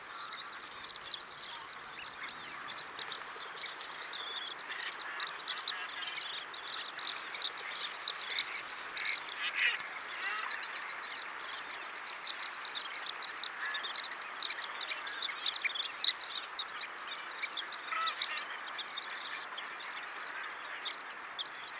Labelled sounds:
Little Stint (Calidris minuta)
- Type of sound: flight call
- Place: Zavkhan, Uvs, Mongolia
- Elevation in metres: 1100
- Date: 2022-09-05 18:30